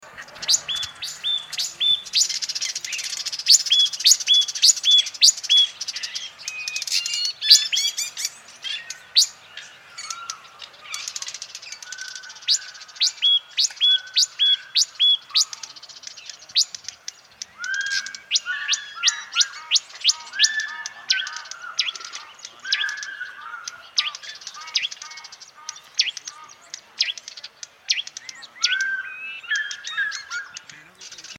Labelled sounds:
Red-faced Cisticola (Cisticola erythrops)
- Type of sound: song
- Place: Amora Gedel Park, Awassa, Ethiopia
- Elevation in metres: 1700
- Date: 2015-12-23